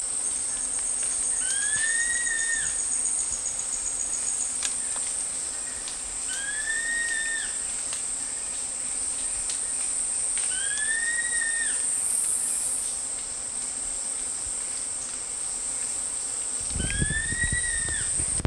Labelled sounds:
Rufous-tailed Flatbill (Ramphotrigon ruficauda)
- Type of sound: song
- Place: Junglaven area, Amazonas, Venezuela
- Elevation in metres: 100
- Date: 1993-11-01
- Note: ID certainty 100%. (Archiv. tape 5 side B track 34 seq. A)